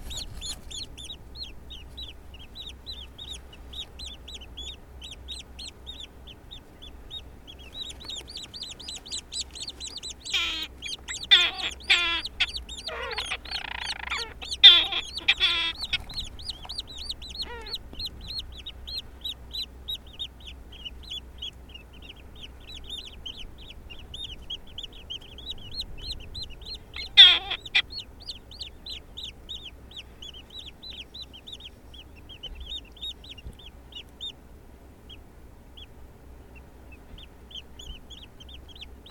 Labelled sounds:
European Storm Petrel (Hydrobates pelagicus)